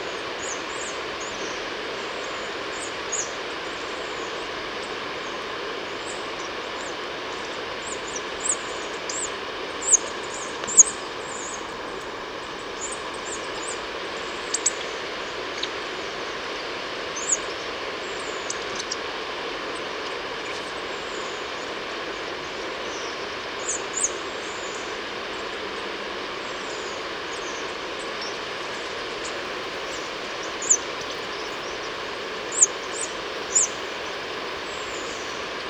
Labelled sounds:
Hawfinch (Coccothraustes coccothraustes)
- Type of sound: call